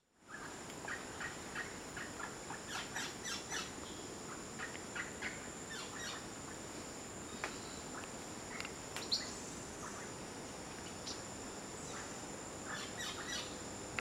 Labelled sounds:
Olive Tanager (Chlorothraupis frenata)
- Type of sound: call
- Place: Cordillera Escalera, ACONABIKH, Peru
- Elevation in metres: 750
- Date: 2019-08-23 11:30